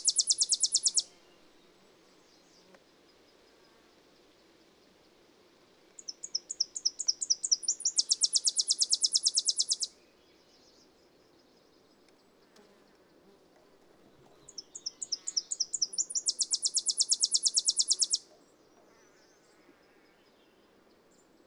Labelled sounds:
Tennessee Warbler (Leiothlypis peregrina)
- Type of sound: song